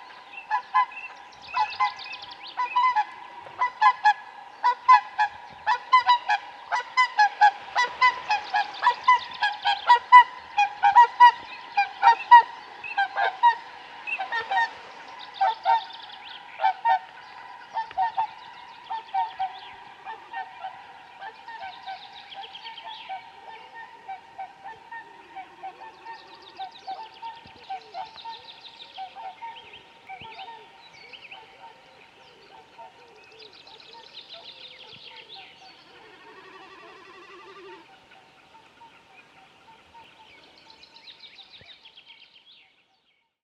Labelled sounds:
Whooper Swan (Cygnus cygnus)
- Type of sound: flight call